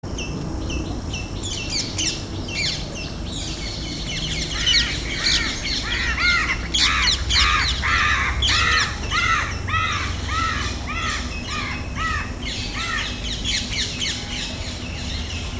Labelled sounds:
Rose-ringed Parakeet (Psittacula krameri)
- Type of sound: alarm call
- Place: Bardez (near Calangute), North Goa, Goa, India
- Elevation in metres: 10
- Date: 2014-11-16 08:00